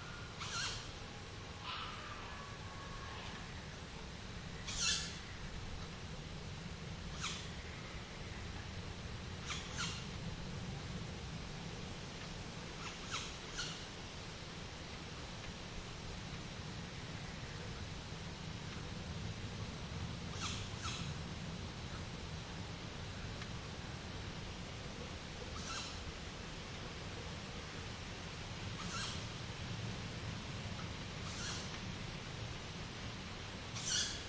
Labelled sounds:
Tawny Owl (Strix aluco)
- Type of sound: begging call